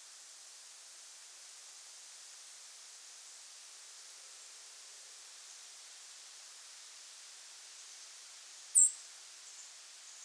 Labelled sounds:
White-throated Sparrow (Zonotrichia albicollis)
- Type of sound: flight call